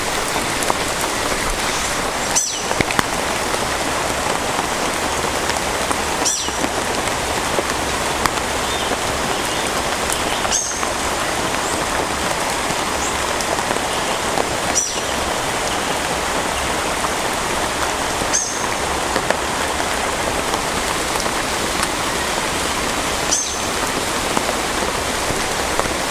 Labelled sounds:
Black-throated Grosbeak (Saltator fuliginosus)
- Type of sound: call
- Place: RPPN Serra Bonita, Camacan, Bahia., Brazil
- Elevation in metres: 850
- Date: 2014-10-29 16:44